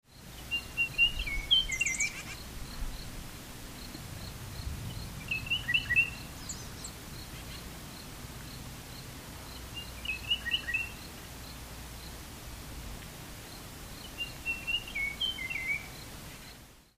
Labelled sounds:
Scott's Oriole (Icterus parisorum)
- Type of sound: song
- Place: Chisos Basin, Big Bend NP, Brewster Co. TX, United States
- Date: 2010-07-15